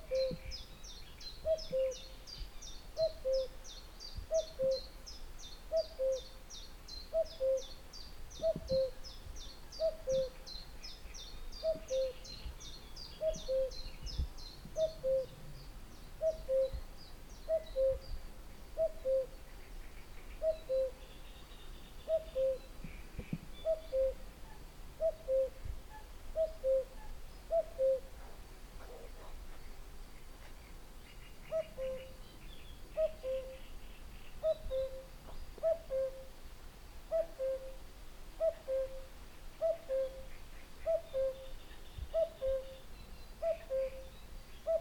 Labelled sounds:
Common Cuckoo (Cuculus canorus)
- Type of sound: song